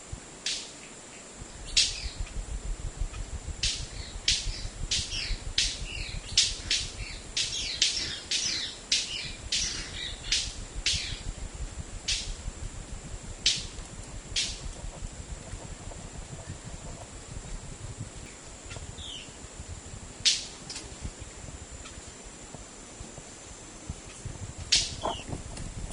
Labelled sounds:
White-collared Manakin (Manacus candei)
- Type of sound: begging call
- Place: Bilam Creek, Pearl Lagoon, Nicaragua
- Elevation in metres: 10
- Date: 2012-08-03 08:00
- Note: Different birds moving around in a second growth. The noice is made with the wings